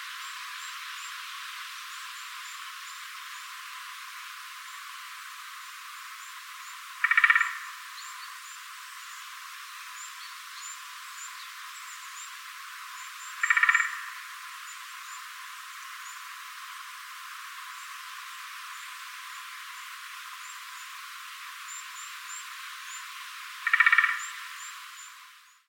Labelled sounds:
Great Spotted Woodpecker (Dendrocopos major)